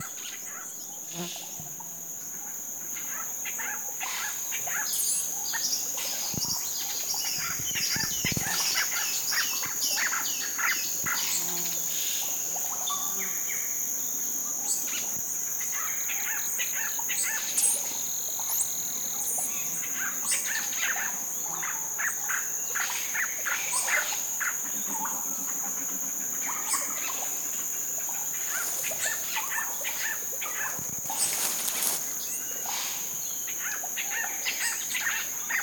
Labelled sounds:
Jet Antbird (Cercomacra nigricans)
- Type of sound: song
- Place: Cana, Darien Province, Panama
- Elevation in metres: 850
- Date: 2019-05-02 16:37